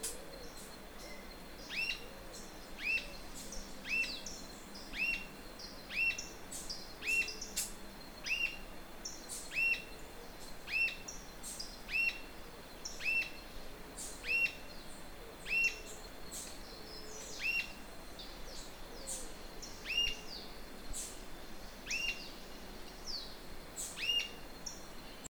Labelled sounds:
Rufous-tailed Jacamar (Galbula ruficauda)
- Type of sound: call